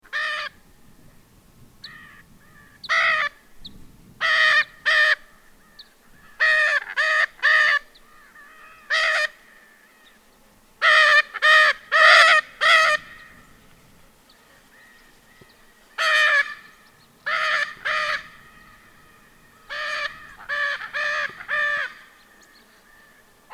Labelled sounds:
Lear's Macaw (Anodorhynchus leari)
- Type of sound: song
- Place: Canudos, Bahia, Brazil
- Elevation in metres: 400
- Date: 2016-04-04 06:30
- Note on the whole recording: 2 indivíduos